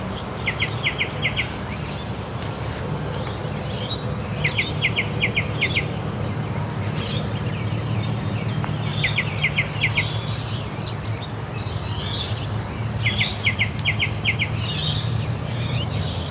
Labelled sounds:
Pale-headed Rosella (Platycercus adscitus)
- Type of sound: call
- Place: Bundaberg Central, Bundaberg Regional, Queensland, Australia
- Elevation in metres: 10
- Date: 2020-09-29 05:41